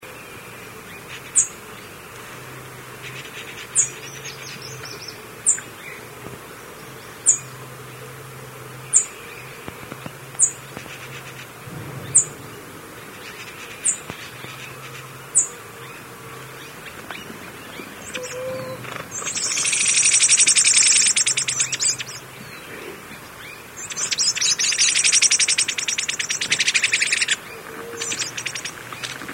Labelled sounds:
Pale-headed Brushfinch (Atlapetes pallidiceps)
- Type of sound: call, duet
- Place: Azuay: upper Yunguilla Valley, Ecuador
- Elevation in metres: 1650
- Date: 2002-03-02 10:15